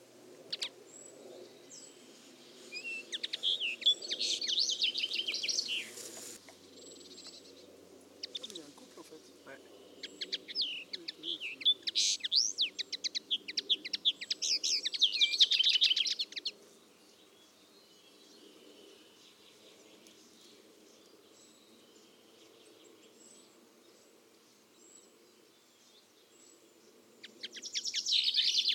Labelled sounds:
Common Linnet (Linaria cannabina)
- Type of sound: song